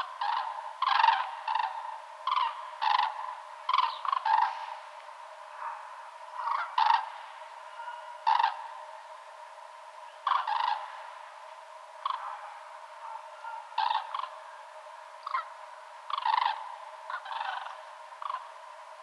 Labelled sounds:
Common Crane (Grus grus)
- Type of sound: nocturnal flight call